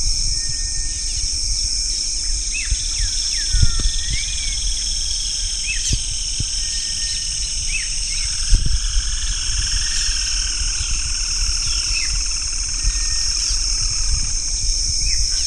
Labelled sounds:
Rufous-sided Crake (Laterallus melanophaius)
- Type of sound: song
- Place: Imazita, Amazonas, Peru
- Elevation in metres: 300
- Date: 2006-09-19 06:30
- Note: 2-3 birds singing in a rice paddy, one flushed